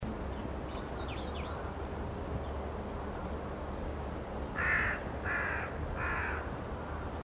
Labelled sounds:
Carrion Crow (Corvus corone)
- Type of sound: alarm call, call
- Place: Aniva, Anivskii, Sakhalin Oblast, Russian Federation
- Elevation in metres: 0
- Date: 2013-07-14 13:00